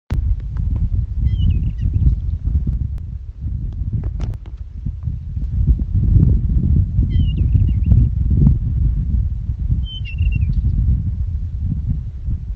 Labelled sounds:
Desert Wheatear (Oenanthe deserti)
- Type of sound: song
- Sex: male
- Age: adult
- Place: Jabal Dhanna, United Arab Emirates
- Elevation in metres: 30
- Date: 2020-10-16 04:30
- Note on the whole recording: The bird was singing by it own. I had 6 males this one was territorial and two other males where trying to get close